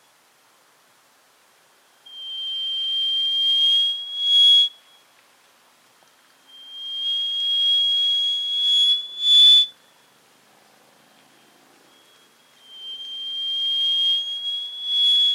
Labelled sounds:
Black-and-gold Cotinga (Lipaugus ater)
- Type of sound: song